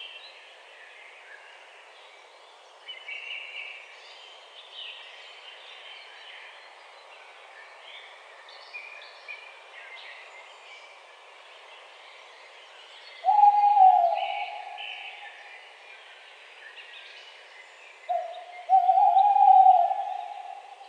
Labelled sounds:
Tawny Owl (Strix aluco)
- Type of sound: song